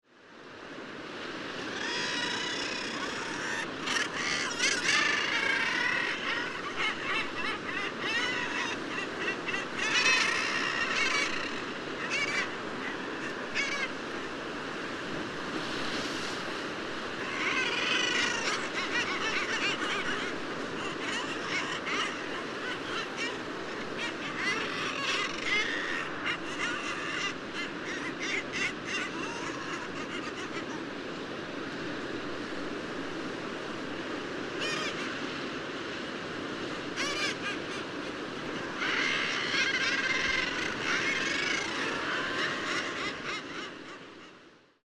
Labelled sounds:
Common Murre (Uria aalge)
- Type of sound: call
- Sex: female, male
- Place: Skokholm Island, Pembrokeshire, Wales, United Kingdom
- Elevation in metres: 30
- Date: 2016-05-20 14:30